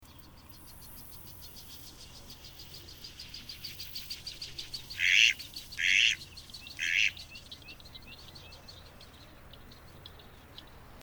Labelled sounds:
Mottled Duck (Anas fulvigula)
- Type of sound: call
- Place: Chapel Trail Nature Preserve, Pembroke Pines, Broward Co., Florida, United States
- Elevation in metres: 5
- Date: 2012-05-19 16:00
- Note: natural vocalization; calls from a male bird flying by. I got a pretty good visual of this bird and it appeared phenotypically pure, though I can't rule out a hybrid with 100% certainty